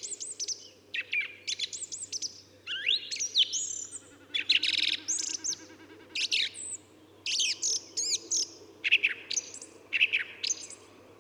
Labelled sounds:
Song Thrush (Turdus philomelos)
- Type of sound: song